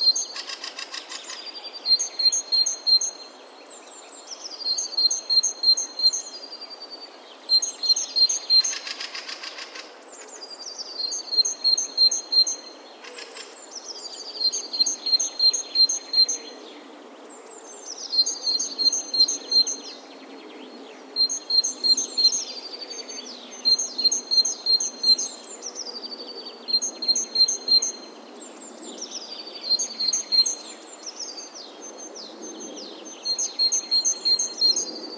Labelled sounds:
Great Tit (Parus major)
- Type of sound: song